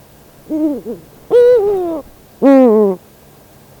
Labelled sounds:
Eurasian Eagle-Owl (Bubo bubo)
- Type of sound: song
- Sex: male
- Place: Besançon, Doubs, Bourgogne-Franche-Comté, France
- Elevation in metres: 300
- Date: 2020-11-24 00:00
- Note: Atypical song